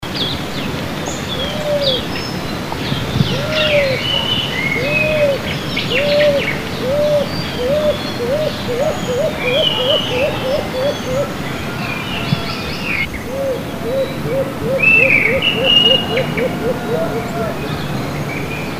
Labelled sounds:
Rose-crowned Fruit Dove (Ptilinopus regina)
- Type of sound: song
- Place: Bipolo, Timor, Indonesia
- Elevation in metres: 10
- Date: 1998-08-03